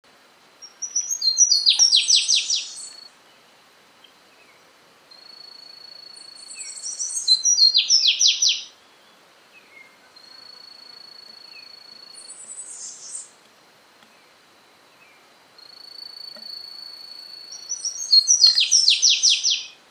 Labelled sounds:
Flavescent Warbler (Myiothlypis flaveola)
- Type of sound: song
- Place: Porto Franco, Maranhão Ecopousada Brasil, Brazil
- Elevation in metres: 280
- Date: 2018-07-16 8:25